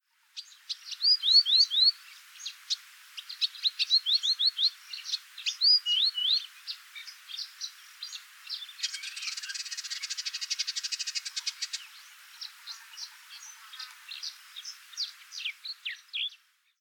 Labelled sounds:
Village Indigobird (Vidua chalybeata)
- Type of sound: call
- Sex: male
- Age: adult
- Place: Maquassi Hills Local Municipality, Southern DC, North West, South Africa
- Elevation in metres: 1300
- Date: 2020-03-22 11:30
- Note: Displaying above low bushes close to water